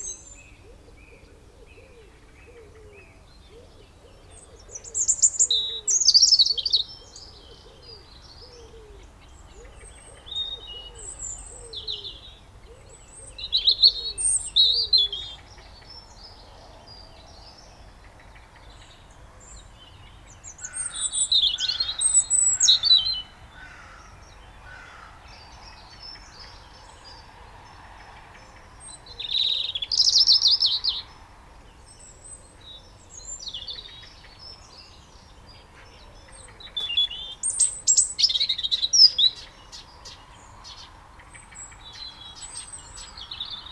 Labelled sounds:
European Robin (Erithacus rubecula)
- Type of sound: song